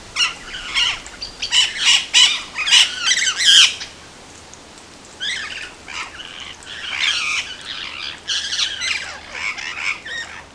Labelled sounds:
White-fronted Amazon (Amazona albifrons)
- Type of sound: call